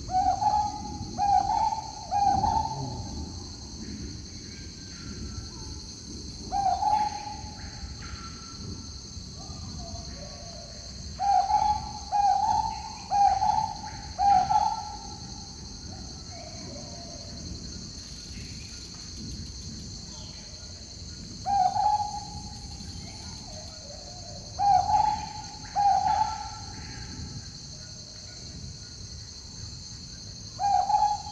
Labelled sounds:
Marbled Wood Quail (Odontophorus gujanensis)
- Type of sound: song